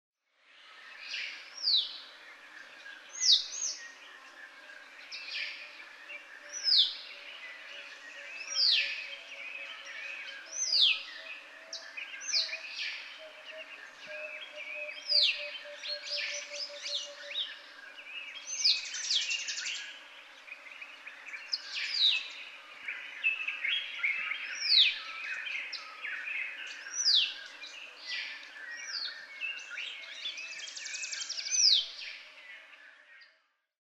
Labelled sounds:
Purple-throated Cuckooshrike (Campephaga quiscalina)
- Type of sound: call
- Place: Kasanka National Park, Northern Province, Zambia
- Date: 2016-09-22 06:30